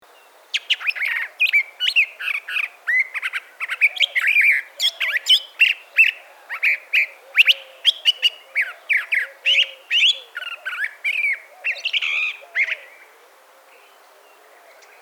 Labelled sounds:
Curve-billed Thrasher (Toxostoma curvirostre)
- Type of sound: song
- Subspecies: curvirostre
- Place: Animas Creek, Sierra Co., New Mexico, United States
- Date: 2008-02-24 09:00